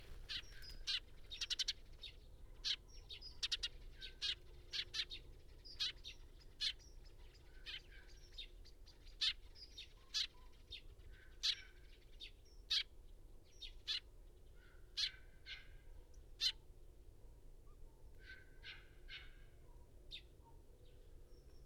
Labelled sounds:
Eurasian Tree Sparrow (Passer montanus)
- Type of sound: call
- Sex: female, male
- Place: Ryedale District (near West Lutton), North Yorkshire, England, United Kingdom
- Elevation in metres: 100
- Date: 2014-01-05 07:51
- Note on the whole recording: Tree sparrow soundscape ... not filtered ... parabolic ... five /six birds near to a possible nest site